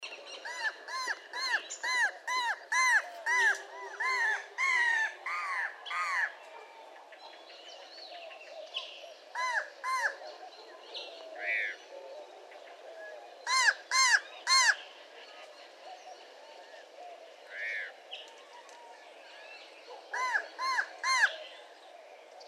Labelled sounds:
Sinaloa Crow (Corvus sinaloae)
- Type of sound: call
- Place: Los Hornos, Cajeme, Sonora, Mexico
- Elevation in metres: 40
- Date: 2018-05-08 18:41
- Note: single bird in flight, then perched